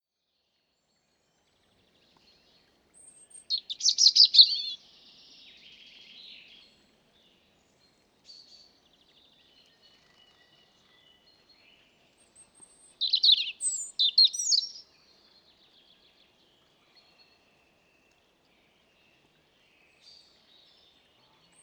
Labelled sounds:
European Robin (Erithacus rubecula)
- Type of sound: song
- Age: adult
- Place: Lövberget, Falun, Falun Municipality, Dalarnas län, Sweden
- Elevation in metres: 160
- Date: 2020-04-10 08:00